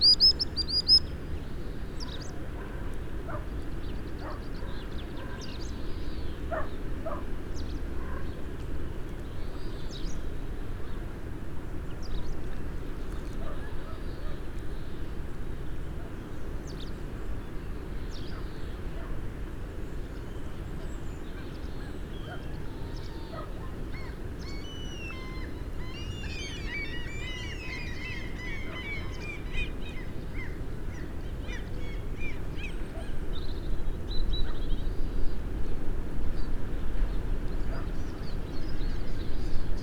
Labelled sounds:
Common Sandpiper (Actitis hypoleucos)
- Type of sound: song